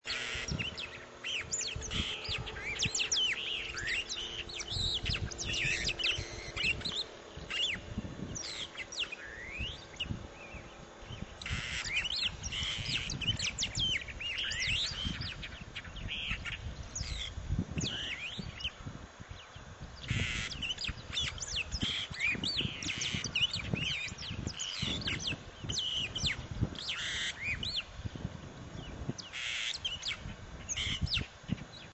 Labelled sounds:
Yellow-rumped Marshbird (Pseudoleistes guirahuro)
- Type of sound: song
- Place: Campanero, near Minas, Lavalleja, Uruguay
- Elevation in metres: 00